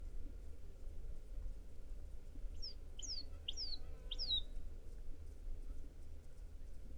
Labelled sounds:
Arabian Babbler (Argya squamiceps)
- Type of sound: call
- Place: Dhofar Governorate, Oman
- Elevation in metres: 440
- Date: 2018-11-20 09:30